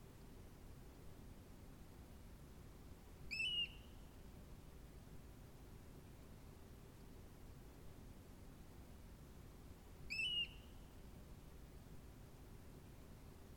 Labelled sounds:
European Golden Plover (Pluvialis apricaria)
- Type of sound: nocturnal flight call
- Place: Great Britain (near Nafferton), East Riding of Yorkshire, England, United Kingdom
- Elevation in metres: 10
- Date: 2020-11-09 06:29